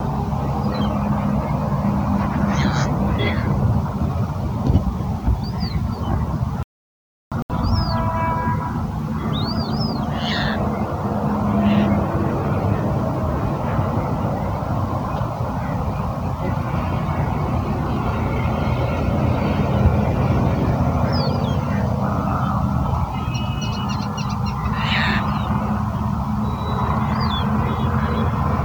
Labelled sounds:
Brown-headed Gull (Chroicocephalus brunnicephalus)
- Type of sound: call, song
- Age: adult
- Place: Kancheepuram (near Thiruvidanthai), Tamil Nadu, India
- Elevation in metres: 0
- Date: 2022-02-13 08:00
- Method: in the hand